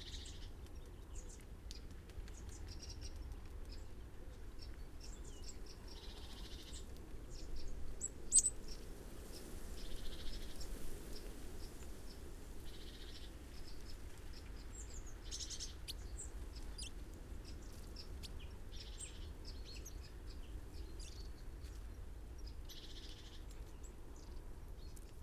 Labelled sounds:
Great Tit (Parus major)
- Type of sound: call